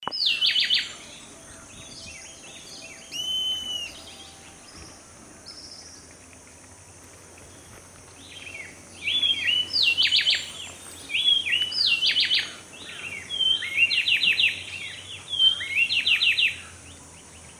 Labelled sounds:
Rufous-breasted Wren (Pheugopedius rutilus)
- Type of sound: song
- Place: Altamira Edo Barinas, Venezuela
- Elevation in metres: 750
- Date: 2004-12-04 00:00